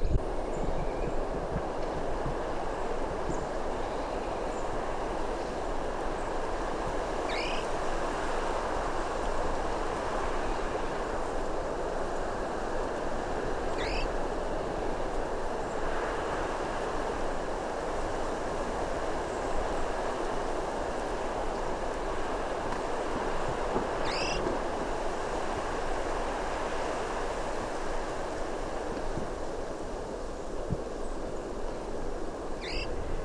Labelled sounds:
Aztec Thrush (Ridgwayia pinicola)
- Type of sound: call